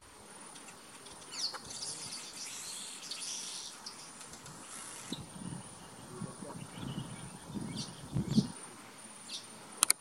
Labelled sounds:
Rüppell's Weaver (Ploceus galbula)
- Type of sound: song
- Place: Abha, Aseer Province, Saudi Arabia
- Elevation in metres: 1400
- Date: 2018-08-21 08:00